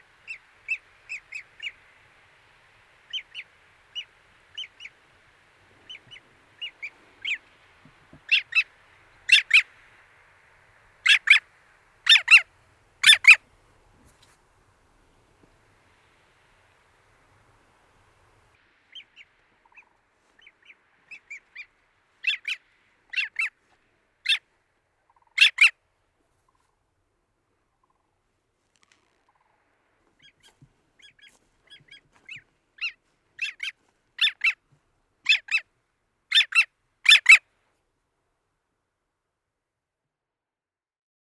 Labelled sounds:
Long-tailed Jaeger (Stercorarius longicaudus)
- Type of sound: alarm call